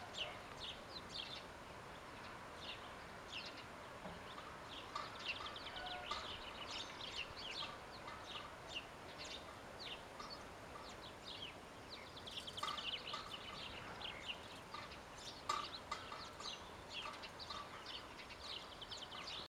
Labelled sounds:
House Sparrow (Passer domesticus)
- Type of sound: call